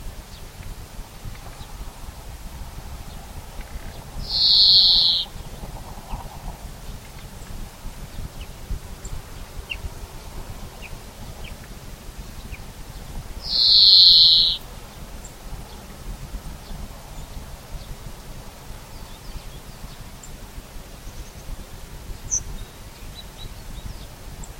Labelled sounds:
European Greenfinch (Chloris chloris)
- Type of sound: call